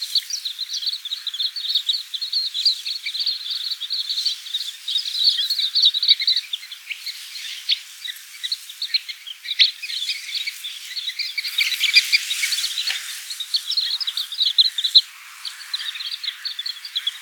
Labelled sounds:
Little Stint (Calidris minuta)
- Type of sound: flight call
- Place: Hyères, Var, Provence-Alpes-Côte d'Azur, France
- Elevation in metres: 0
- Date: 2017-04-28 18:30